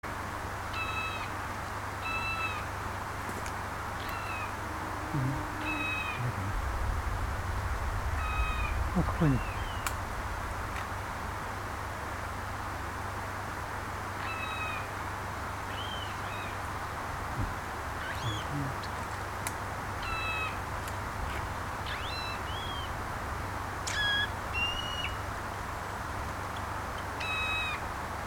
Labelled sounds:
Siberian Nuthatch (Sitta arctica)
- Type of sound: call
- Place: Momskiy Natsional'nyy Ulus, Sakha Republic, Russian Federation
- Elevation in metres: 340
- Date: 2021-06-20 06:30